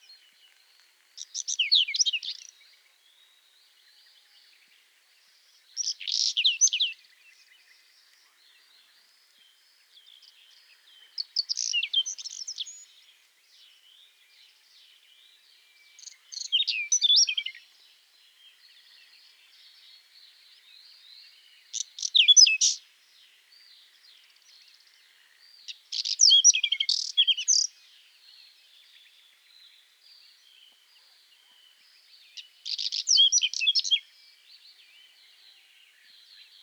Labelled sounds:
Whinchat (Saxicola rubetra)
- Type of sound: song
- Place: Soulaire-et-Bourg, Maine-et-Loire, Pays de la Loire, France
- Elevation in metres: 20
- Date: 2019-05-26 04:00